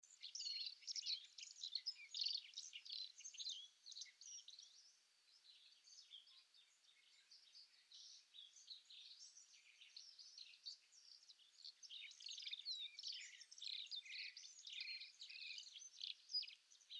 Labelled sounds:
Black-faced Bunting (Emberiza spodocephala)
- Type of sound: subsong
- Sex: male
- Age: adult
- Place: Cape Nanhui, China
- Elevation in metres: 0
- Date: 2023-04-20 05:58